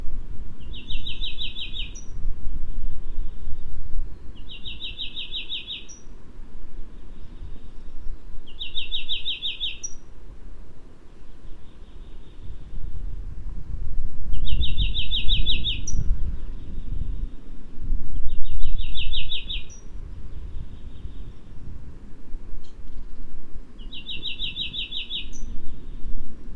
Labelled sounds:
Golden Vireo (Vireo hypochryseus)
- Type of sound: song
- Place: Canion del Sabino, Santa MAria Tecomavaca, Mexico
- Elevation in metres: 700
- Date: 2013-07-13 11:00
- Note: Tascam DR05 et Parabole Telinga mono - Normalized with Audacity. Mexico, Tecomavaca le 13 juillet 2013